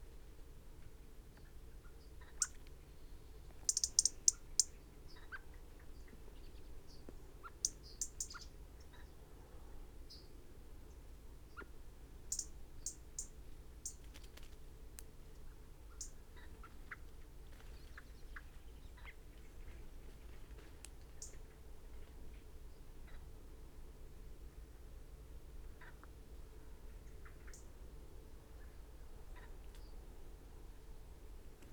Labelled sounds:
European Robin (Erithacus rubecula)
- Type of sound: alarm call, call
- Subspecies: melophilus
- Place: Ryedale District, (near West Lutton), North Yorkshire, England, United Kingdom
- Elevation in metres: 100
- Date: 2020-11-28 08:11